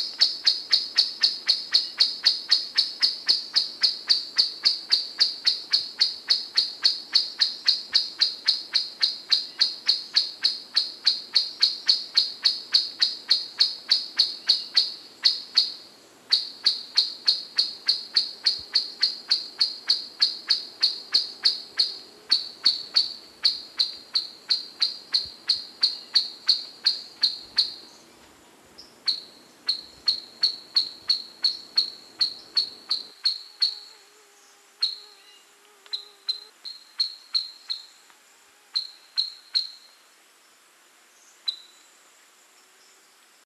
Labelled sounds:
Plain-winged Woodcreeper (Dendrocincla turdina)
- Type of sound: song